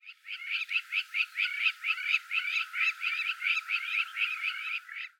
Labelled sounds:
Crowned Lapwing (Vanellus coronatus)
- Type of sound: call
- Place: City of Matlosana (near Klerksdorp), Southern DC, North West, South Africa
- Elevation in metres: 1300
- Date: 2020-07-19 07:30